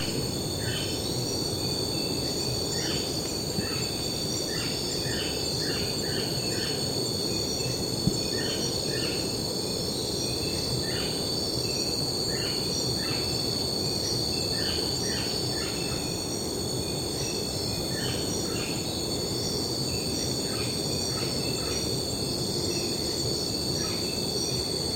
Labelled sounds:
Javan Frogmouth (Batrachostomus javensis)
- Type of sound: call
- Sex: female
- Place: Carita, Kabupaten Pandeglang, Banten, Indonesia
- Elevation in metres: 10
- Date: 2015-05-15 22:30